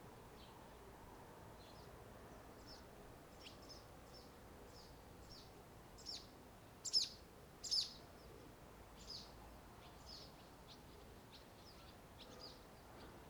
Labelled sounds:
Barn Swallow (Hirundo rustica)
- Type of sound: call
- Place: Gmina Krzemieniewo (near Bojanice), leszczyński, Wielkopolskie, Poland
- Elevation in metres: 100
- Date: 2020-08-29 13:00
- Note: Small orchard in the village. Recorder Zoom H1N. No edit